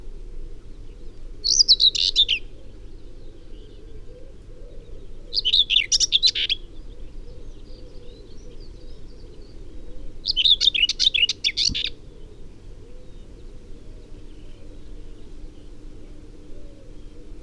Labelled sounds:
Common Whitethroat (Curruca communis)
- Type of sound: song
- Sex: male
- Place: Ryedale District (near Helperthorpe), North Yorkshire, England, United Kingdom
- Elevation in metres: 80
- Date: 2009-07-14 04:57